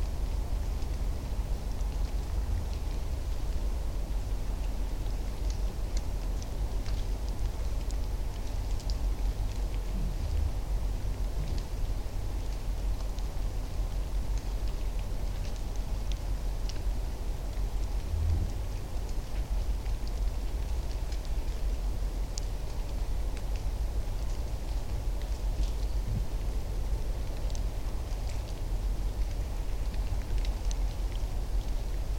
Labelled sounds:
Ural Owl (Strix uralensis)
- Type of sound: song